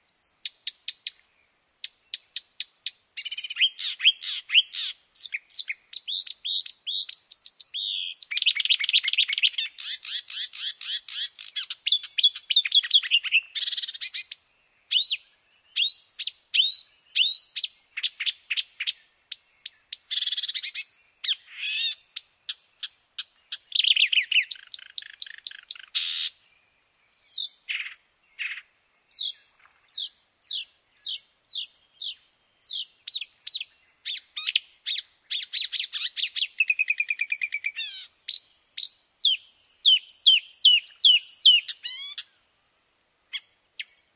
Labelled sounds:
Marsh Warbler (Acrocephalus palustris)